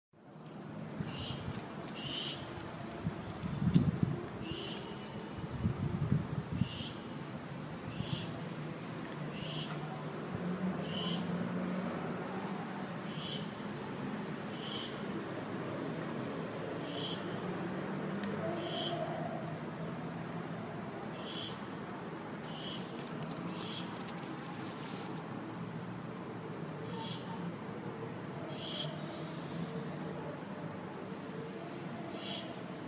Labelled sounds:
American Barn Owl (Tyto furcata)
- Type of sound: song
- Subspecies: contempta
- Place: Parque Jipiro, Ciudad de Loja, Loja, Ecuador
- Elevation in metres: 2100
- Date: 2015-08-19 20:00
- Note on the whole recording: Recorded in Jipiro, north of the city. Fairly common bird in this place